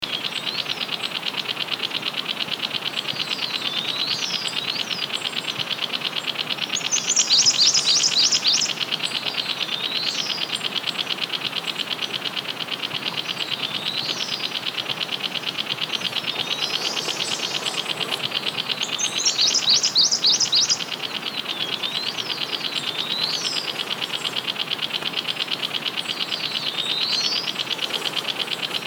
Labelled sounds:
Brown Bush Warbler (Locustella luteoventris)
- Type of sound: song
- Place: Longcanggou, Yingjing, Sichuan, China
- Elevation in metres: 2300
- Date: 2013-05-25 10:17